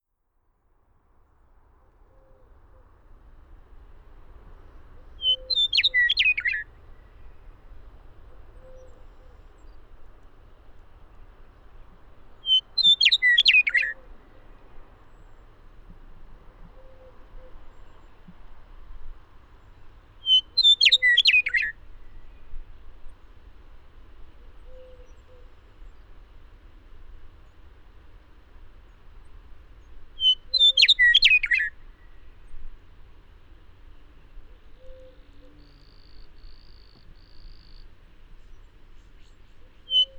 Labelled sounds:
Western Meadowlark (Sturnella neglecta)
- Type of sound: song
- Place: Fraser-Fort George H (near McBride), Fraser-Fort George, British Columbia, Canada
- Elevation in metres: 750
- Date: 2017-06-17 14:30
- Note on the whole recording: Recorded on a power line at the edge of a farm field in a mountain valley